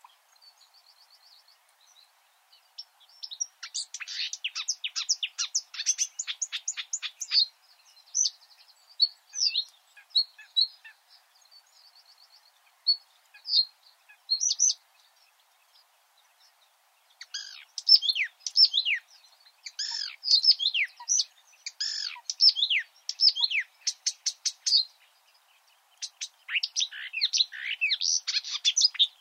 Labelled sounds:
Marsh Warbler (Acrocephalus palustris)
- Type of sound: song